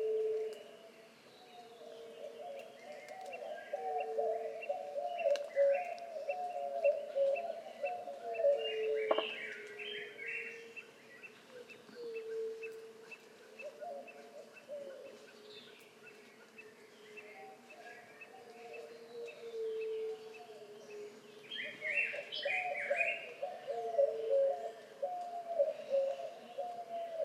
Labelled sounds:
Pale-billed Woodpecker (Campephilus guatemalensis)